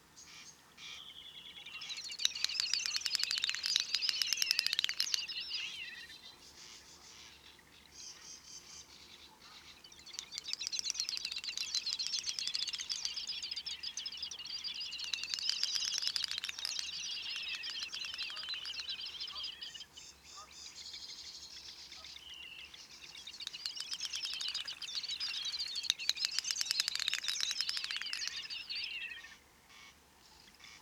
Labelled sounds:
Great Snipe (Gallinago media)
- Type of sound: song